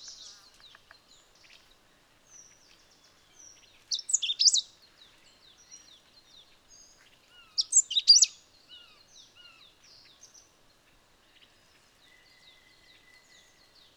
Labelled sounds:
Tytler's Leaf Warbler (Phylloscopus tytleri)
- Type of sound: song